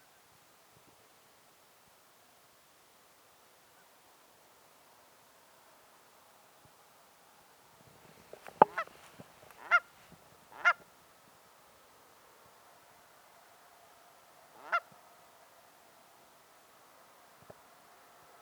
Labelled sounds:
Barnacle Goose (Branta leucopsis)